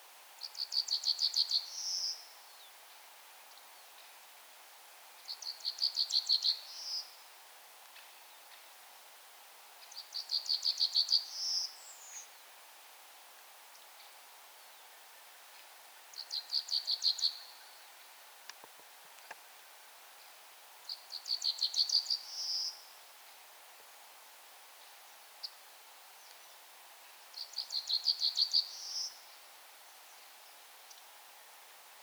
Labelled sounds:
Yellowhammer (Emberiza citrinella)
- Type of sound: song